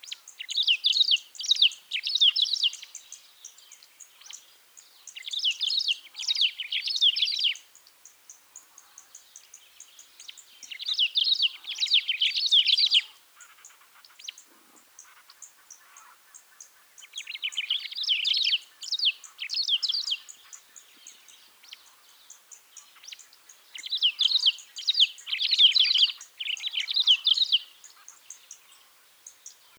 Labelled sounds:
Black-throated Saltator (Saltatricula atricollis)
- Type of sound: song